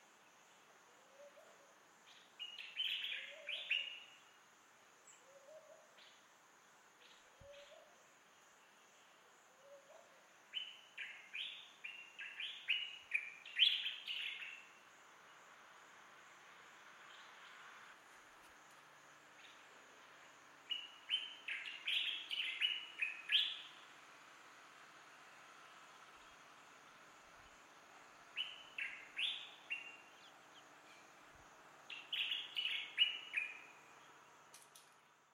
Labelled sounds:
Common Bulbul (Pycnonotus barbatus)
- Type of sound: song